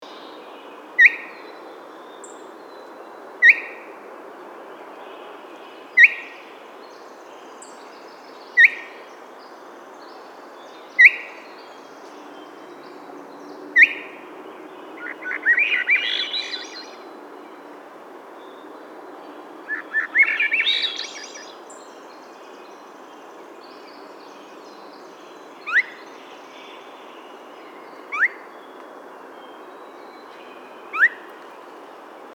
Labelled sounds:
Swainson's Thrush (Catharus ustulatus)
- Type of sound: call, song
- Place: Olympia, Thurston County, Washington, United States
- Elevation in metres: 40
- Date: 2014-05-13 20:30
- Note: First of the year Swainson's Thrush